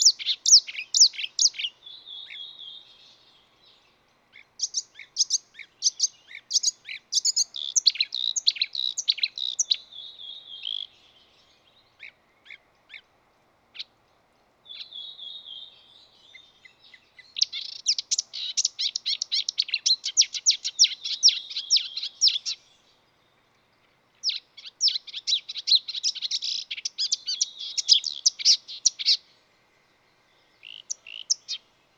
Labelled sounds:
Marsh Warbler (Acrocephalus palustris)
- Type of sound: song